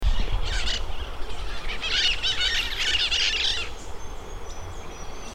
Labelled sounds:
White-eyed Parakeet (Psittacara leucophthalmus)
- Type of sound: song
- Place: Forestal Belga (Cruce Caballero), San Pedro, Misiones, Argentina
- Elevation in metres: 420
- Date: 2019-10-12 10:00
- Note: BLL518-02 "AVES ARGENTINAS/AOP Inventario Fauna"